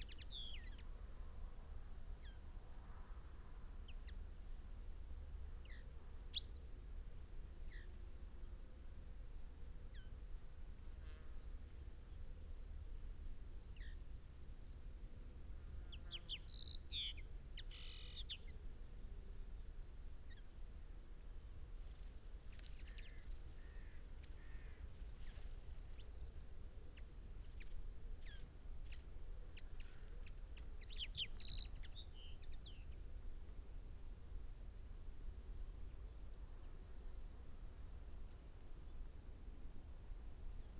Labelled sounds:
Western Yellow Wagtail (Motacilla flava)
- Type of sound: call